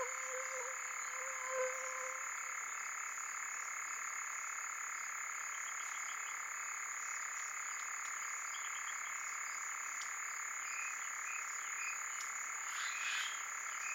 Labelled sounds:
Long-tailed Nightjar (Caprimulgus climacurus)
- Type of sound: song